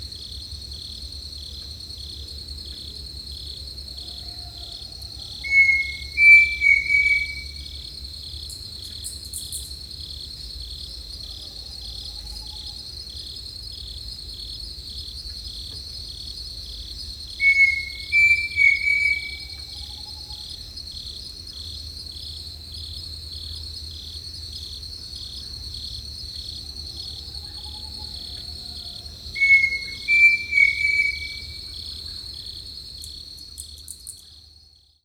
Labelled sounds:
Pavonine Cuckoo (Dromococcyx pavoninus)
- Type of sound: song